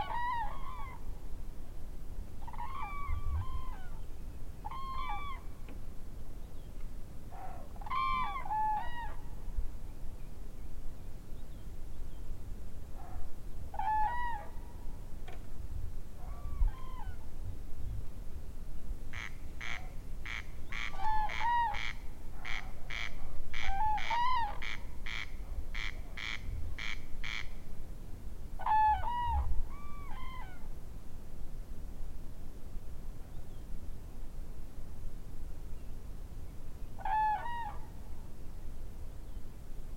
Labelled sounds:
Common Crane (Grus grus)
- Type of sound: call